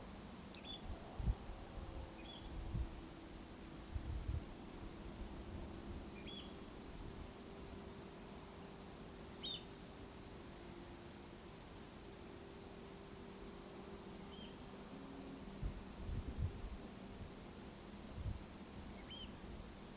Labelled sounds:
Eurasian Oystercatcher (Haematopus ostralegus)
- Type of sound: nocturnal flight call
- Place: Great Britain (near Boston), Lincolnshire, England, United Kingdom
- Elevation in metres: 0
- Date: 2020-03-23 00:20
- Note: over my garden